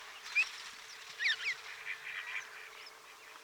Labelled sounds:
Mongolian Finch (Bucanetes mongolicus)
- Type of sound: flight call
- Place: Durgun, Khovd, Mongolia
- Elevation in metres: 1200
- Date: 2022-09-03 09:00